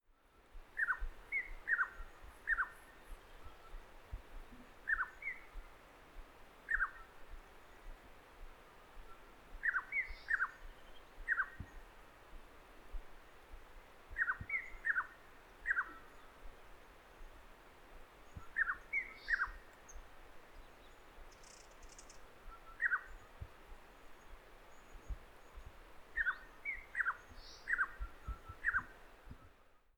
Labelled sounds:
Spot-breasted Scimitar Babbler (Erythrogenys mcclellandi)
- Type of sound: call
- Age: adult
- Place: Dzeluke, Kohima, Nagaland, India
- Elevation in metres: 1800
- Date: 2020-02-14 07:00
- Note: Scrub. One bird calling from the bush sitting one meter above the ground